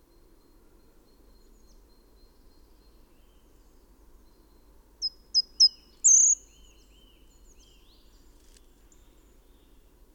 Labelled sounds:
Short-toed Treecreeper (Certhia brachydactyla)
- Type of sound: call